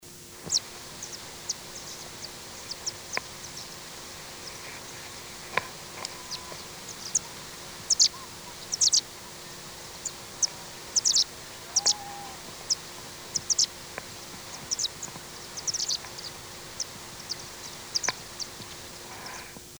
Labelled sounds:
Grassland Yellow Finch (Sicalis luteola)
- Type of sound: flight call
- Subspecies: luteiventris
- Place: Cusco: Laguna Pampamarca (Tungasuca), Peru
- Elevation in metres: 3700
- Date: 1983-12-16